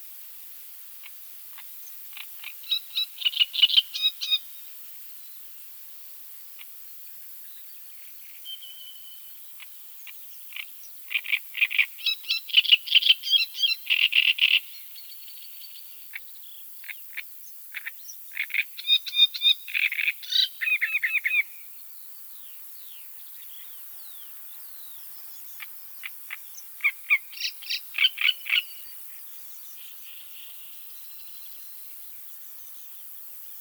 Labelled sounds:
Great Reed Warbler (Acrocephalus arundinaceus)
- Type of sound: song